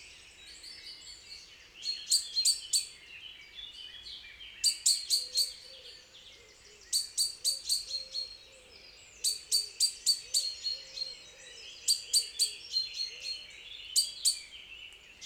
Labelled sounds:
Common Blackbird (Turdus merula)